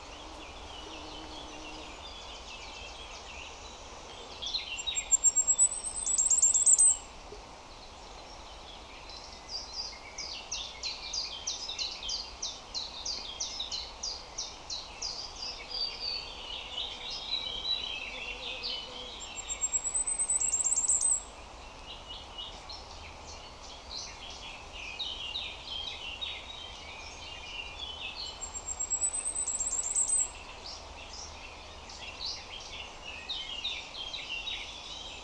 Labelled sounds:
Common Firecrest (Regulus ignicapilla)
- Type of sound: song